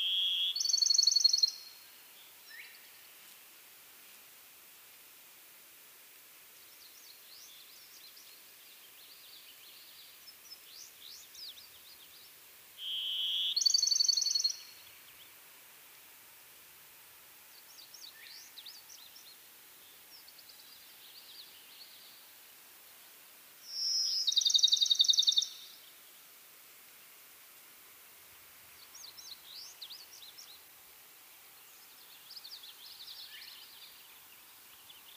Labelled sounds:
Bachman's Sparrow (Peucaea aestivalis)
- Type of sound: song